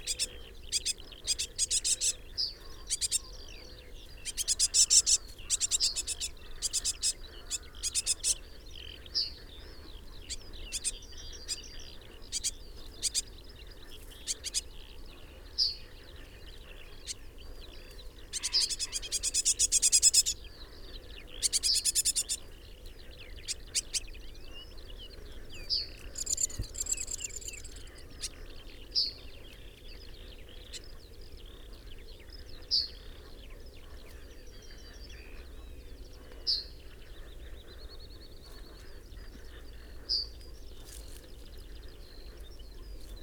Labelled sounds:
Great Tit (Parus major)